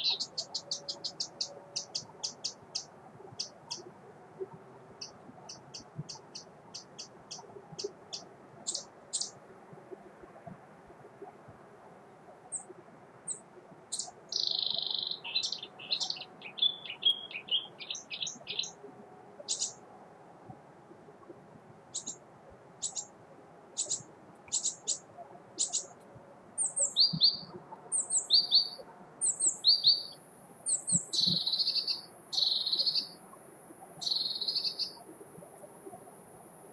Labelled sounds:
Marsh Warbler (Acrocephalus palustris)
- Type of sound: song